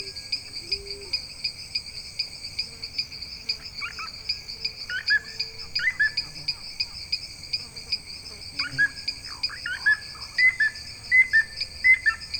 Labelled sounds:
Chestnut-headed Crake (Rufirallus castaneiceps)
- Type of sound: song
- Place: Puesto Militar de Abuna, Pando, BO, Bolivia
- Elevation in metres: 150
- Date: 2005-11-07 17:20
- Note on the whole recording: Habitat: Grassy area at edge of runway. Weather: Stormy dusk. Perch height: 5 to 10m. Id-ed by: Voice+Sight. Sex of main vocalizer: ?. Number vocalizing: 1